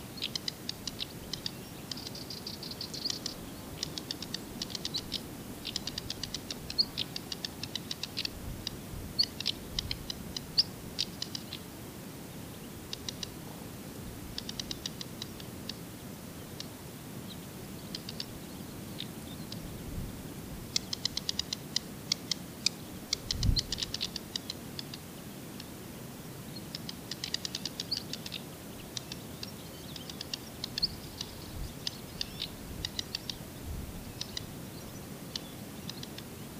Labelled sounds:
Black Redstart (Phoenicurus ochruros)